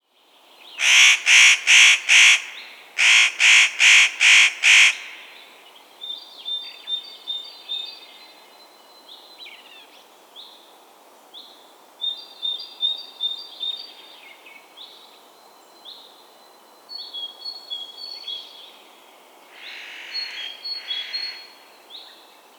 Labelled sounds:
Spotted Nutcracker (Nucifraga caryocatactes)
- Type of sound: alarm call
- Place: Sipoonkorpi, Sipoo, Uusimaa, Finland
- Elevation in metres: 40
- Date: 2021-06-01 07:00